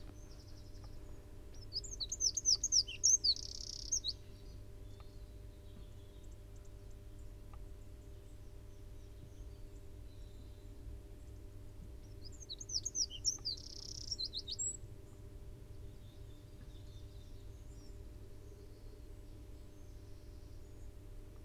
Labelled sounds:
Eurasian Wren (Troglodytes troglodytes)
- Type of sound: song
- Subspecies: troglodytes
- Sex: male
- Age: adult
- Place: Ryedale District (near Helperthorpe), North Yorkshire, England, United Kingdom
- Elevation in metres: 80
- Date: 2021-10-23 07:21